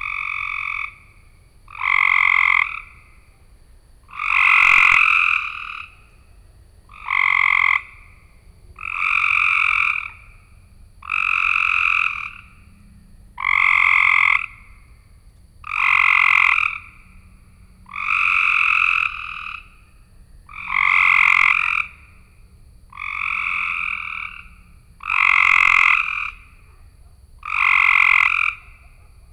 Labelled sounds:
Cope's Gray Treefrog (Dryophytes chrysoscelis)
- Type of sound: advertisement call